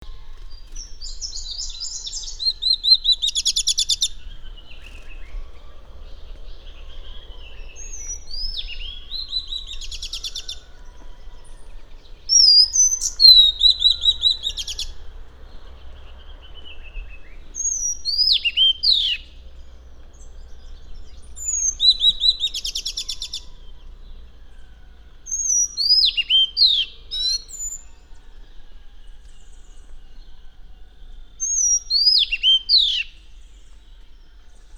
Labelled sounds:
Madagascar Magpie-Robin (Copsychus albospecularis)
- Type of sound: song
- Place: Moramanga, Toamasina, Madagascar
- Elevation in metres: 950
- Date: 2010-11-22 08:00